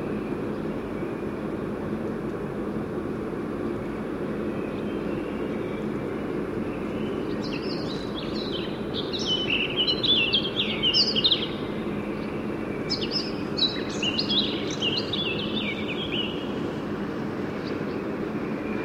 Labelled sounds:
Eurasian Blackcap (Sylvia atricapilla)
- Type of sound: song